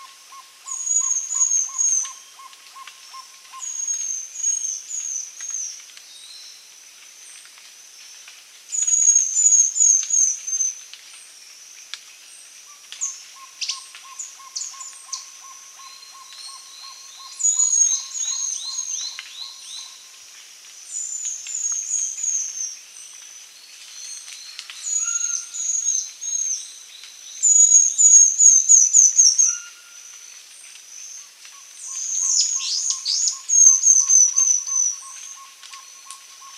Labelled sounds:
White-eyed Stipplethroat (Epinecrophylla leucophthalma)